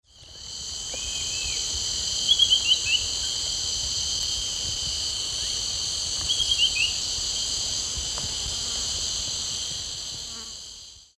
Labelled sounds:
Piratic Flycatcher (Legatus leucophaius)
- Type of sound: call
- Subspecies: leucophaius
- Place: Napo: Estero Ayapata 3.5.km WSW Archidona, Ecuador
- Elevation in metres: 600
- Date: 1996-09-21 14:15